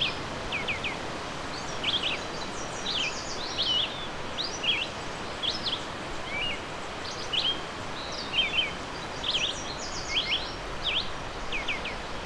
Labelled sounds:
Red-eyed Vireo (Vireo olivaceus)
- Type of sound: song